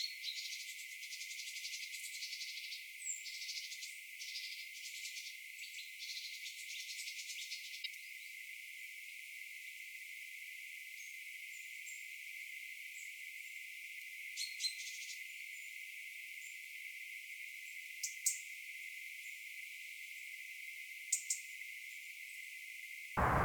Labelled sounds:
European Robin (Erithacus rubecula)
- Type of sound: alarm call